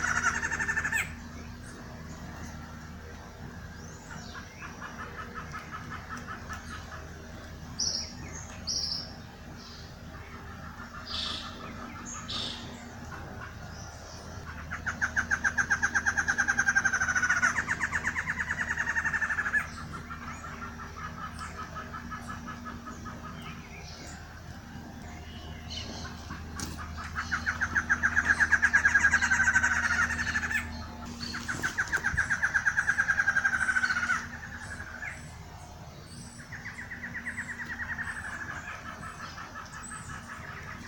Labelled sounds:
Barred Antshrike (Thamnophilus doliatus)
- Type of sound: song